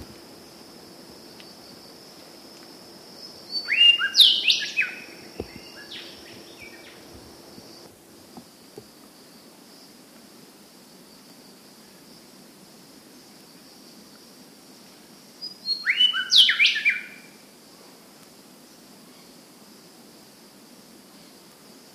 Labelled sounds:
Yellow-throated Whistler (Pachycephala macrorhyncha)
- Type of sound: song